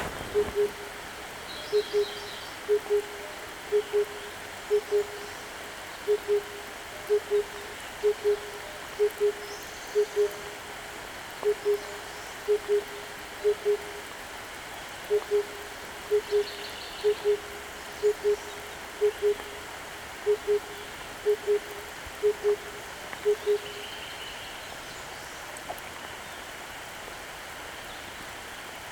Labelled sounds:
Oriental Cuckoo (Cuculus optatus)
- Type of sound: song